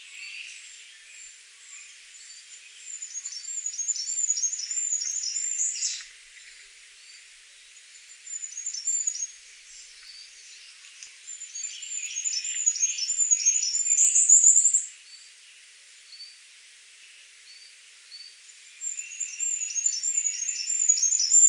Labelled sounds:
Goldcrest (Regulus regulus)
- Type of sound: song